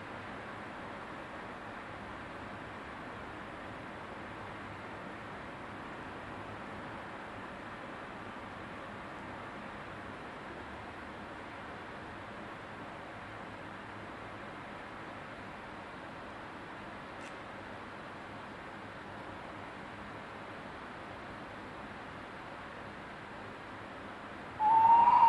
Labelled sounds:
Tawny Owl (Strix aluco)